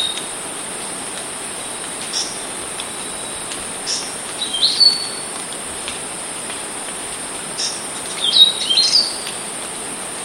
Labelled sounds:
Mountain Tailorbird (Phyllergates cucullatus)